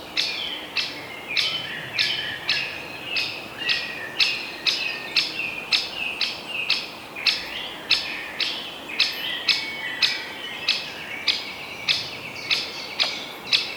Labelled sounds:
Great Spotted Woodpecker (Dendrocopos major)
- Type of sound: call